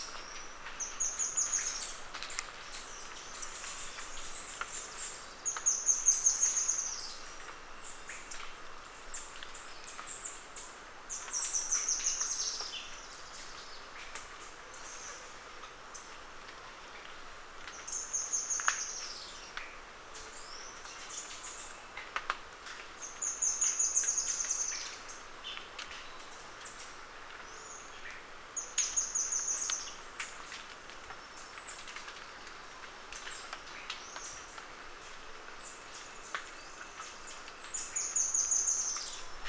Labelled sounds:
Red-faced Spinetail (Cranioleuca erythrops)
- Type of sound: song
- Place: Vía a las Cascadas, Mindo, Pichincha, Ecuador
- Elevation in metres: 1300
- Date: 2023-11-12 10:27